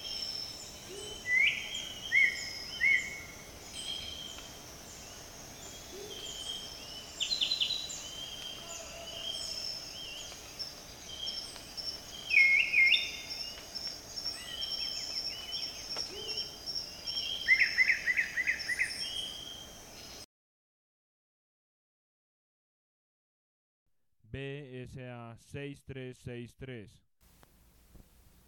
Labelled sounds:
Lawrence's Thrush (Turdus lawrencii)